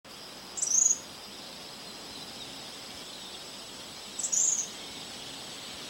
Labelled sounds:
Tropical Kingbird (Tyrannus melancholicus)
- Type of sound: call
- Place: Figueiras - Pelotas, Rio Grande do Sul, Brazil
- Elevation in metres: 0
- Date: 2006-10-23 18:57